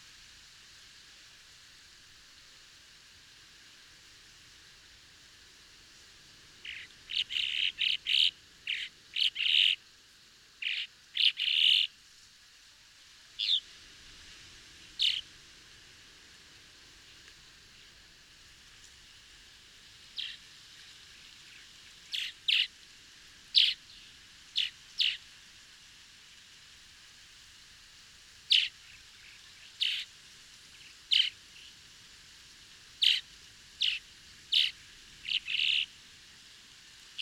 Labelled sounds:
Grey-breasted Martin (Progne chalybea)
- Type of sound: song